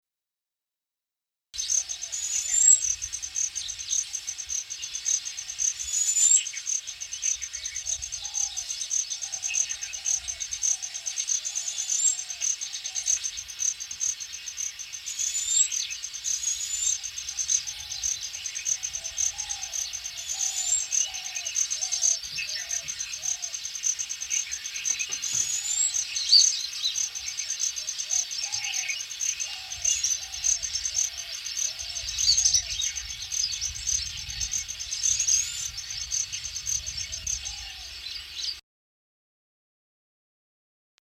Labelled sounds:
Jerdon's Bush Lark (Mirafra affinis)
- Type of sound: song
- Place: Uda Walawe, Sri Lanka